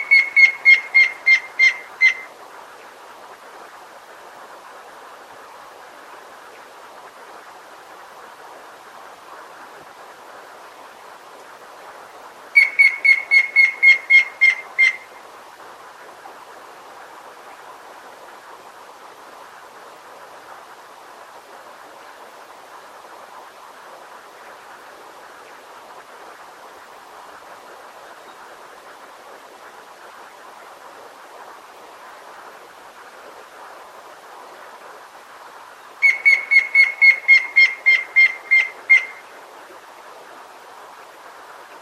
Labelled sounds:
Grey-headed Woodpecker (Picus canus)
- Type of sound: call